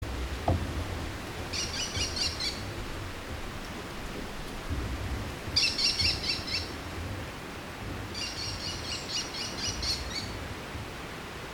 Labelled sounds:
American Kestrel (Falco sparverius)
- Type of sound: flight call
- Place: Puerto Plata, Dominican Republic
- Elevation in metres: 60
- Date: 2015-01-24 10:30